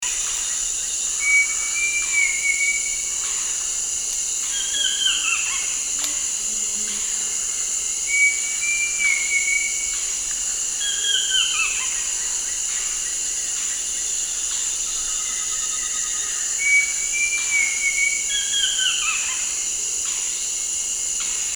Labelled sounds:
Buff-throated Foliage-gleaner (Automolus ochrolaemus)
- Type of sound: call
- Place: Bella Flor, Nicolas Suarez, Pando Department, Bolivia
- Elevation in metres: 220
- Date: 2019-08-29 18:24
- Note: There is a bird destroying the Pavonine Cuckoo cut, which species is this often heard bird?